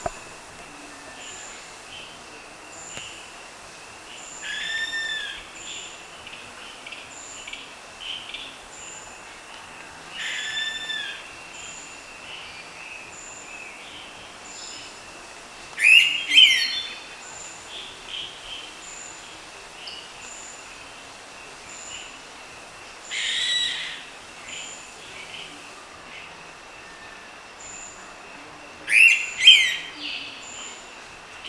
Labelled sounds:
Indian Pitta (Pitta brachyura)
- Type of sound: call, song
- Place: Kitulgala, Kegalle, Sabaragamuwa Province, Sri Lanka
- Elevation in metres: 80
- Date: 2016-12-02 05:30